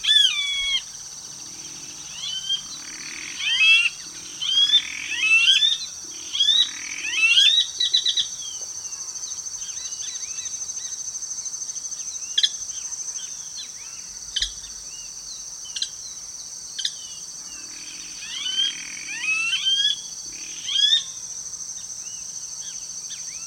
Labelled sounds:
Blackish Rail (Pardirallus nigricans)
- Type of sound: song